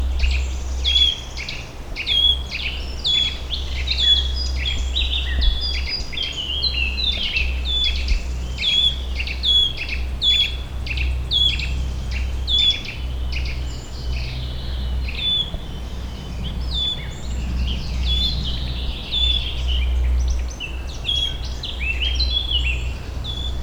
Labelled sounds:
Wood Warbler (Phylloscopus sibilatrix)
- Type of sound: call
- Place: Las Piwnicki, Toruń, kujawsko-pomorskie, Poland
- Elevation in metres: 80
- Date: 2018-05-01 12:51